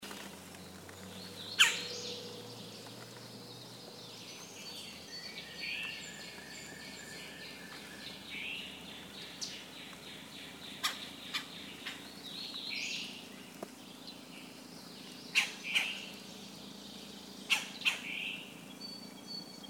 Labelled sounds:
Red-bellied Woodpecker (Melanerpes carolinus)
- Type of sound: song
- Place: Hector (near Burdett), Schuyler County, New York, United States
- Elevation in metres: 500
- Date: 2020-05-22 11:00